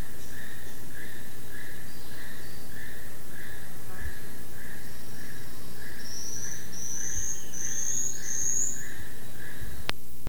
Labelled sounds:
Eye-ringed Flatbill (Rhynchocyclus brevirostris)
- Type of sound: song